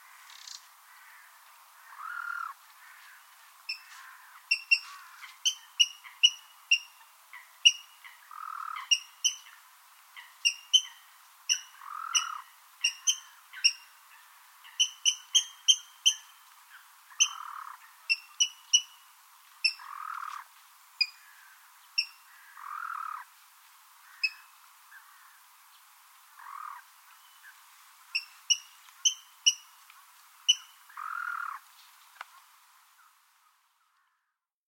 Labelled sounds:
Water Rail (Rallus aquaticus)
- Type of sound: call